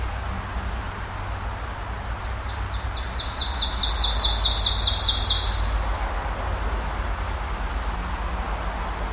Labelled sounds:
Ovenbird (Seiurus aurocapilla)
- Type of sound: song
- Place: Townsend, Blount County, Tennessee, United States
- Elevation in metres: 500
- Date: 2016-05-06 16:00